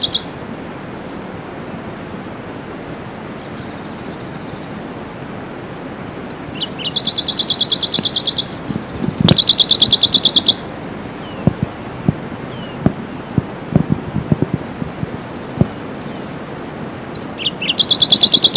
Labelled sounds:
Barratt's Warbler (Bradypterus barratti)
- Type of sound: call